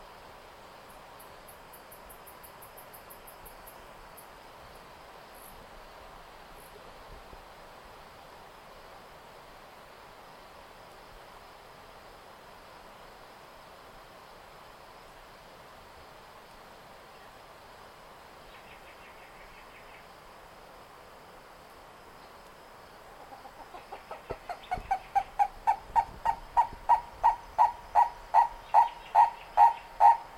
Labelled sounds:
Purple-crested Turaco (Gallirex porphyreolophus)
- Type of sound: call